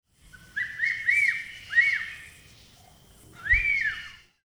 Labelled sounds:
Crested Serpent Eagle (Spilornis cheela)
- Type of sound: call
- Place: Chunarughat Upazila, Habiganj, Sylhet Division, Bangladesh
- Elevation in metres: 30
- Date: 2016-05-30 07:30